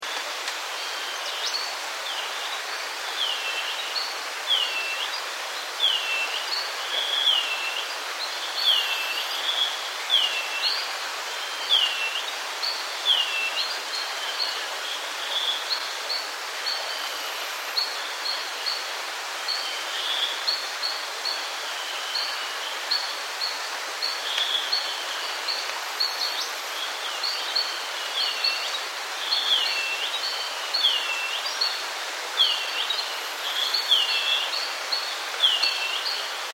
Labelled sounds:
Black-capped Becard (Pachyramphus marginatus)
- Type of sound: Dawn song
- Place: Río Ichoa; Carrasco NP, Cochabamba, Bolivia
- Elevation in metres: 400
- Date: 1997-12-09 05:54
- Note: Certainty: 95%. Not seen